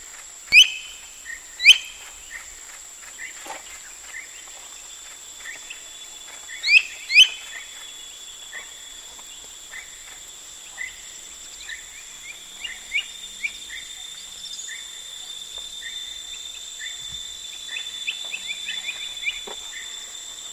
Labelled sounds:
Bat Hawk (Macheiramphus alcinus)
- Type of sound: call
- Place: Gomantong Caves, Kinabatangan, Sabah, Borneo, Malaysia
- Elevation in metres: 30
- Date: 2015-04-12 18:30